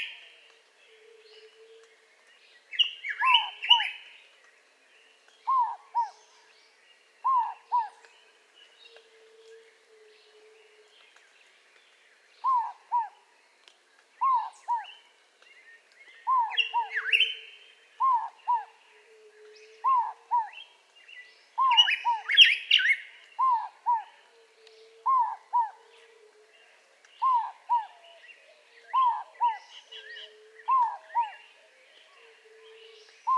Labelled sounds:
Inca Dove (Columbina inca)
- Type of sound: song